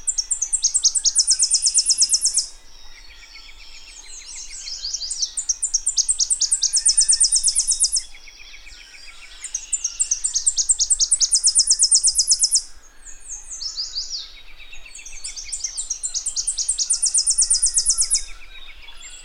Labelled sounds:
Tennessee Warbler (Leiothlypis peregrina)
- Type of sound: song